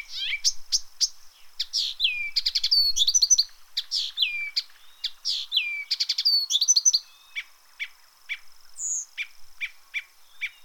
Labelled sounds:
Blyth's Reed Warbler (Acrocephalus dumetorum)